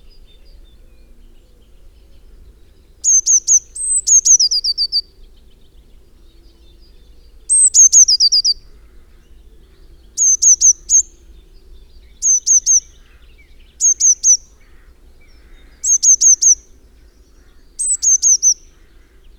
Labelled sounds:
Eurasian Blue Tit (Cyanistes caeruleus)
- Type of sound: call